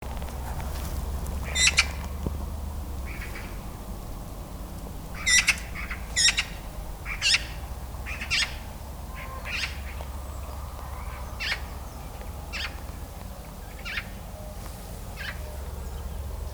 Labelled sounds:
Eurasian Magpie (Pica pica)
- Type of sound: call
- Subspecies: bactriana
- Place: Khromtau District, Aktobe, Kazakhstan
- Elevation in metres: 260
- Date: 2014-04-28 08:00